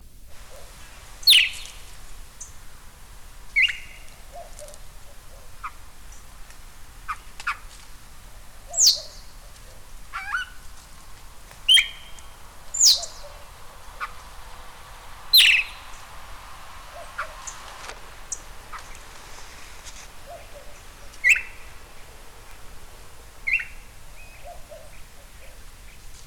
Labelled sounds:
Blue Mockingbird (Melanotis caerulescens)
- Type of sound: song
- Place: Teotitlan, Oaxaca, Mexico
- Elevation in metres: 1500
- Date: 2001-03-12 06:15
- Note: ID certainty 100%. (Archiv. tape 121 side B track 30 seq. A)